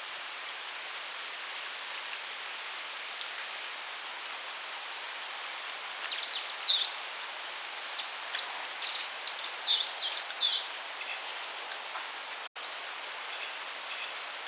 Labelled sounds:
Greenish Elaenia (Myiopagis viridicata)
- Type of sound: call